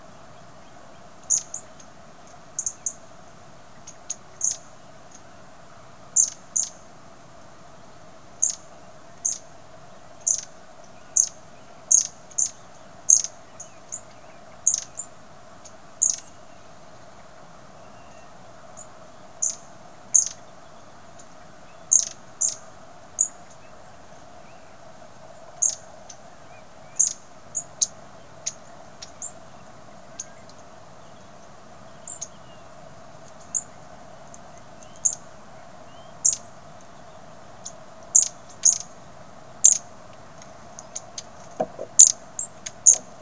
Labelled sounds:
Long-tailed Tit (Aegithalos caudatus)
- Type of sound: call
- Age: adult
- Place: Tacumshin Lake (East End), County Wexford, Ireland
- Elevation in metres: 0
- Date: 2022-01-19 09:00
- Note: Picked up on long term recording device